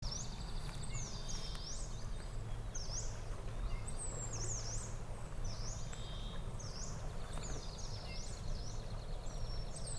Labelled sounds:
Eurasian Bullfinch (Pyrrhula pyrrhula)
- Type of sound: call
- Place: Noyabrsk, Gorod Noyabr'sk, Yamalo-Nenetskiy, Russian Federation
- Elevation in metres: 100
- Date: 2018-06-07 04:30